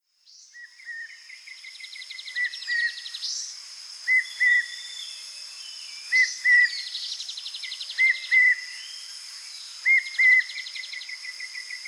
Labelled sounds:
Dark Hawk-Cuckoo (Hierococcyx bocki)
- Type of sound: song
- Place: Fraser's Hill, Pahang, Malaysia
- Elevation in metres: 1200
- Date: 1988-03-17 08:00